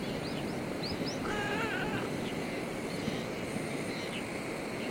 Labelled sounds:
Pacific Reef Heron (Egretta sacra)
- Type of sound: alarm call
- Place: Itoman, Okinawa, Japan
- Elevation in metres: 10
- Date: 2014-09-02 07:30
- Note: Call from flushed bird flying away. Exact Location